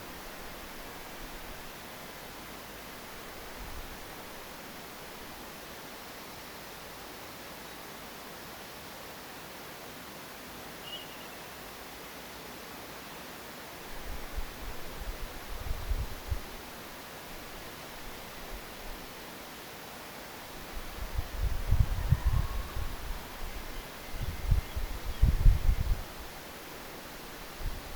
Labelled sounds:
Water Rail (Rallus aquaticus)
- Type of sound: nocturnal flight call